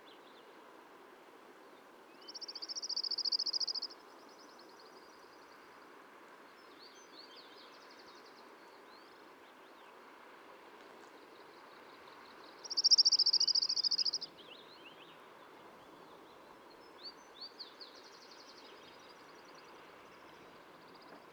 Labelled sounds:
Orange-crowned Warbler (Leiothlypis celata)
- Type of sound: song